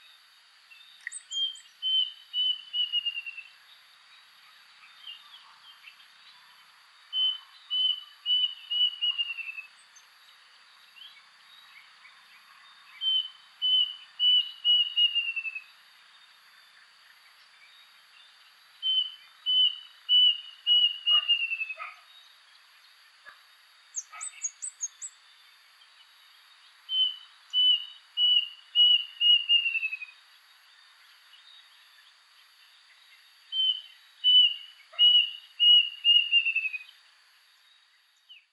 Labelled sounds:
Plaintive Cuckoo (Cacomantis merulinus)
- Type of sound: song